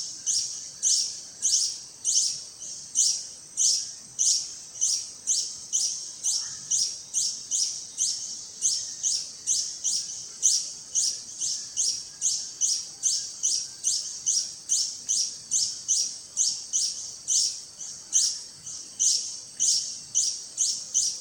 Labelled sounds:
Long-billed Hermit (Phaethornis longirostris)
- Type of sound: song